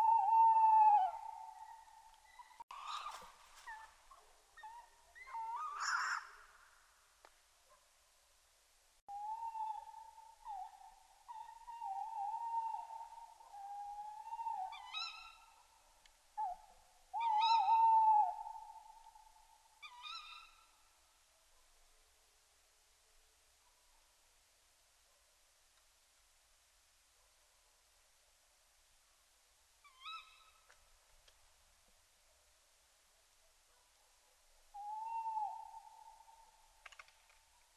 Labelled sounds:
Tawny Owl (Strix aluco)